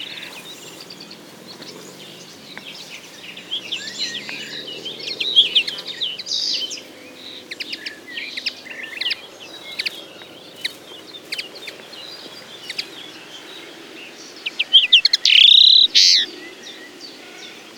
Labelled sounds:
Common Linnet (Linaria cannabina)
- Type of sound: song